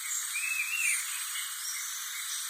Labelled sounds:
Yellow-crowned Tyrannulet (Tyrannulus elatus)
- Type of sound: call
- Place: Cristalino Jungle Lodge, MT, Brazil
- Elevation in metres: 260
- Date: 2017-08-12 08:30